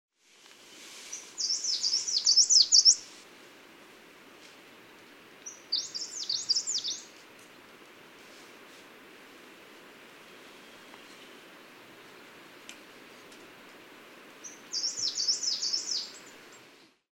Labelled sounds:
Blyth's Leaf Warbler (Phylloscopus reguloides)
- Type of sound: song
- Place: Chopta, Kedarnath NP, Uttarakhand, India
- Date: 2019-04-18 08:30